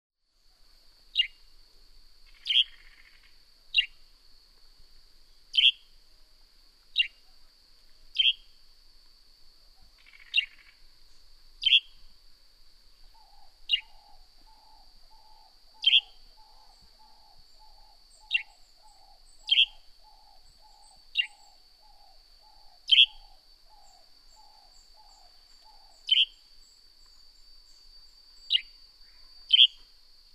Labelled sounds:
Northern Grey-headed Sparrow (Passer griseus)